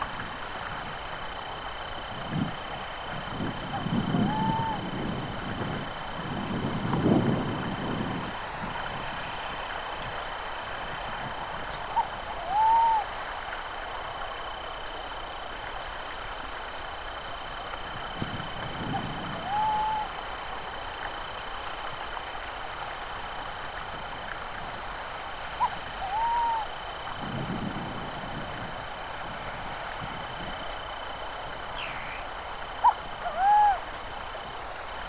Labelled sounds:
Burrowing Owl (Athene cunicularia)
- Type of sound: song
- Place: Serra da Canastra, Minas Gerais, Brazil
- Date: 2004-08-01 17:00
- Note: ID certainty 95%. (Archiv. tape 329 side A track 14 seq. A)